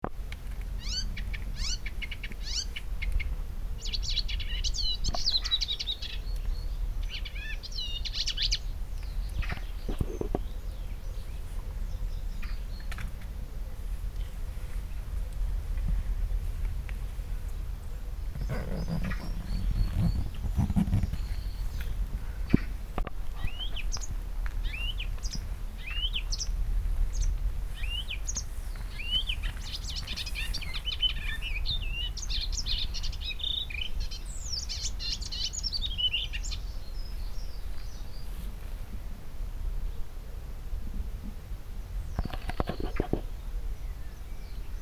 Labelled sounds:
Icterine Warbler (Hippolais icterina)
- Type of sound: song
- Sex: male
- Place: Kilnsea, East Riding of Yorkshire, England, United Kingdom
- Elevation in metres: 0
- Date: 2023-06-04 19:00